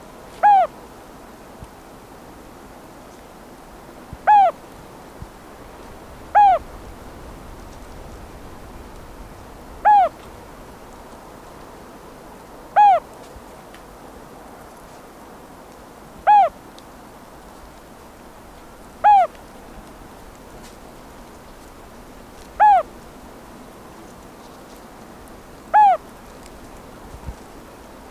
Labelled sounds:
White-faced Storm Petrel (Pelagodroma marina)
- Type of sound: song
- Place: Rangatira South East Island, Chatham Islands, New Zealand
- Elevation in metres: 30
- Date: 2019-02-05 01:00
- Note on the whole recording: I think this is the song